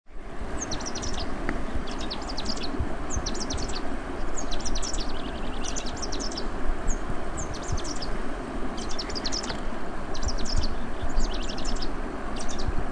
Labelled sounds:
Giant Conebill (Conirostrum binghami)
- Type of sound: song
- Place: La Quinua, Pasco, Peru
- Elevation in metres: 3500
- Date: 2010-07-17 09:55